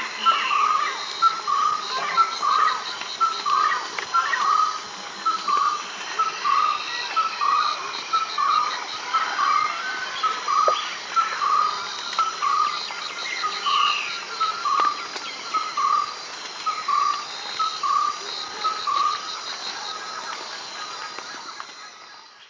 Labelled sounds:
Chestnut-headed Crake (Rufirallus castaneiceps)
- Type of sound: song